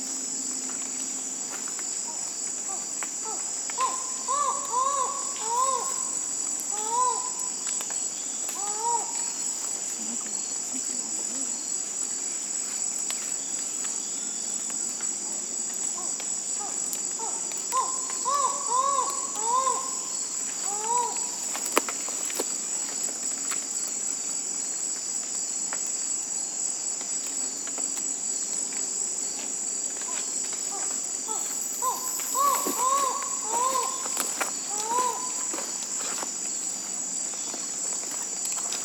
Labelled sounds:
Collared Forest Falcon (Micrastur semitorquatus)
- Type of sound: song
- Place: Summit Pounds, Panama Province, Panama
- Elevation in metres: 80
- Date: 2022-11-24 18:00